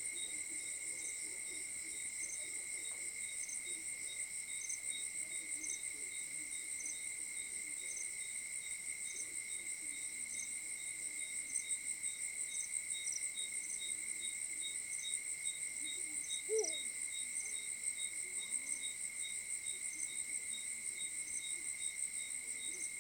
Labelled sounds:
Greyish Eagle-Owl (Bubo cinerascens)
- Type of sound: song